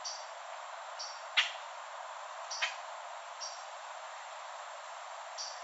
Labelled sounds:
Northern Waterthrush (Parkesia noveboracensis)
- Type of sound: alarm call
- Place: Saint Petersburg, Pinellas County, Florida, United States
- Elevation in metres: 2
- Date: 2017-09-01 7:30
- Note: Recording filtered and amplified Recorded with iPhone 6 SE Migratory warbler, calling (alarm call?) sporadically in mangrove understory Bird called numerous times over a 10 minute duration Common Grackle flight call in background (foreground!) Sounds like a ground-dwelling warbler - which Waterthrush?